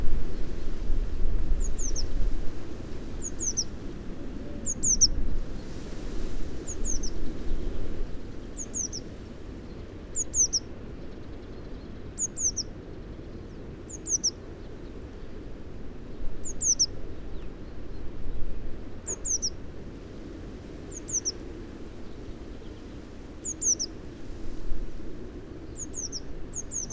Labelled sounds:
Eurasian Blue Tit (Cyanistes caeruleus)
- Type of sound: call, song
- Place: Ryedale District (near Helperthorpe), North Yorkshire, England, United Kingdom
- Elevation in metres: 80
- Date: 2018-03-02 06:21